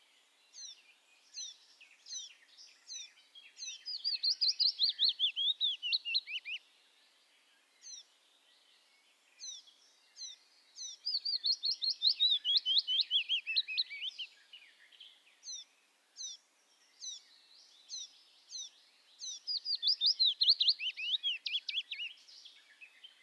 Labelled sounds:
Willow Warbler (Phylloscopus trochilus)
- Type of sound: song
- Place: Ärtsjöarna, Falun, Sweden
- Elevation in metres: 180
- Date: 2017-06-11 03:22
- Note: Song with chirps between the verses. One of many with that type of song here